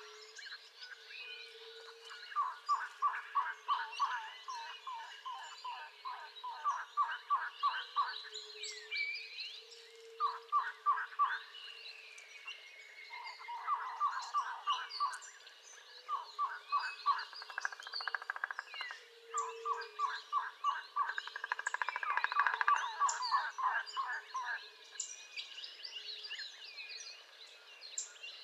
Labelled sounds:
Elegant Trogon (Trogon elegans)
- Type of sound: song